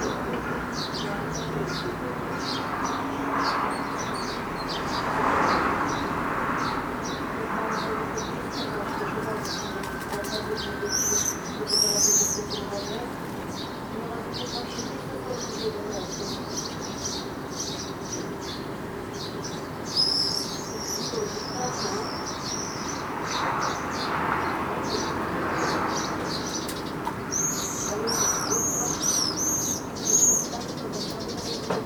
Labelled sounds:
Common Swift (Apus apus)
- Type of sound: call